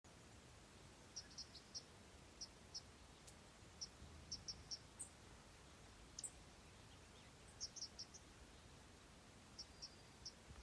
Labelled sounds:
Plain Prinia (Prinia inornata)
- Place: Shangrao Shi, Jiangxi Sheng, China
- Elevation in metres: 70
- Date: 2021-02-12 10:00